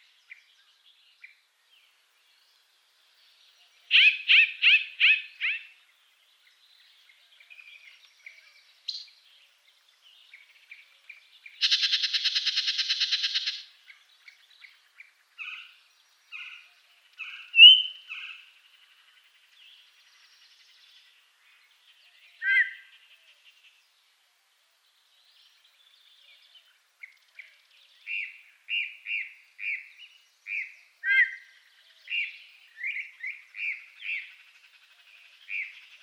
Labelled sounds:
Yellow-breasted Chat (Icteria virens)
- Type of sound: song